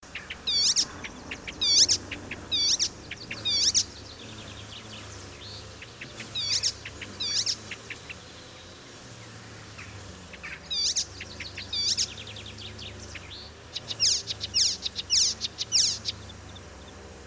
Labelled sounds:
Icterine Warbler (Hippolais icterina)
- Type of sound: song
- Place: Merelbeke, Oost-Vlaanderen, Vlaanderen, Belgium
- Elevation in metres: 30
- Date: 2019-05-30 09:47